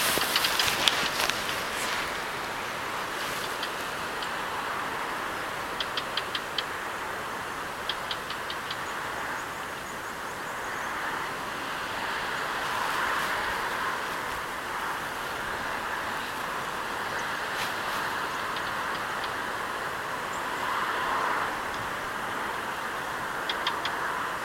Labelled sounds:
Ring Ouzel (Turdus torquatus)
- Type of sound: call
- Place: Hvide Sande, Ringkøbing-Skjern Municipality, Central Denmark Region, Denmark
- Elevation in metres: 10
- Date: 2020-09-27 12:00
- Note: Bird calling from a bush